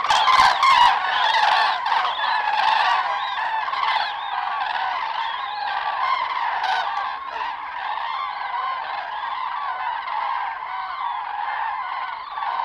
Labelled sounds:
Common Crane (Grus grus)
- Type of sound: flight call